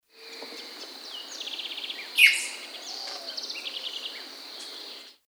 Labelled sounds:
Tschudi's Woodcreeper (Xiphorhynchus chunchotambo)
- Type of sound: call
- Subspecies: chunchotambo
- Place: Plataforma, San Martin, Peru
- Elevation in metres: 1600
- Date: 2016-07-13 07:00
- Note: Short call from bird about 7m up in subcanopy of upper tropical forest, part of mixed-species flock. Was using song from Pasco as playback, and bird responded once with this song, but I was unable to record it. After that, it gave periodic short calls like this one